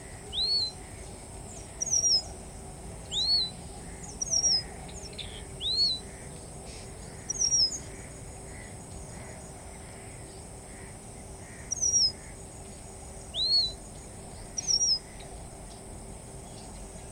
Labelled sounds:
Red Avadavat (Amandava amandava)
- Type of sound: call